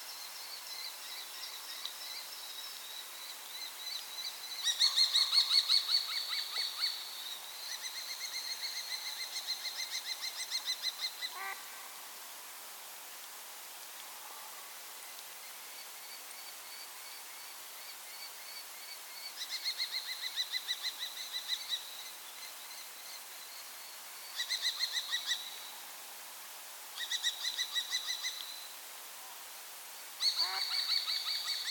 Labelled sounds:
Common Kestrel (Falco tinnunculus)
- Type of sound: call